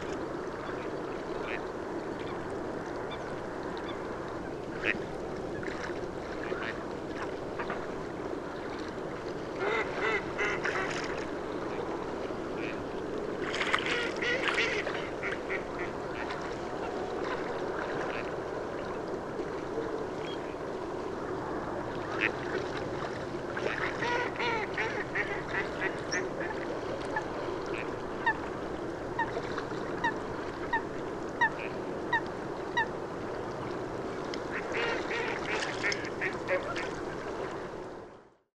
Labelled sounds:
Gadwall (Mareca strepera)
- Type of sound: call